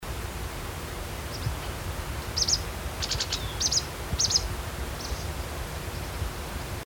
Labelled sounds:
Grey-hooded Parakeet (Psilopsiagon aymara)
- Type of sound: call
- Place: Salta: Finca El Candado, Argentina
- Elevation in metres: 2880
- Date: 2009-03-28 08:55
- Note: Tape ref. A 308-309